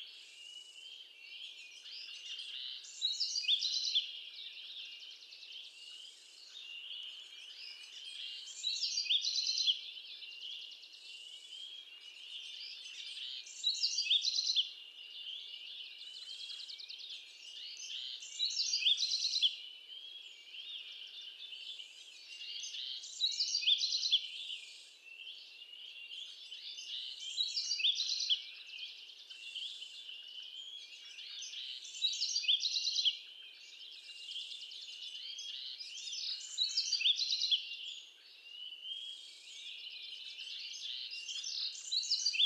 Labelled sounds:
House Wren (Troglodytes aedon)
- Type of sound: song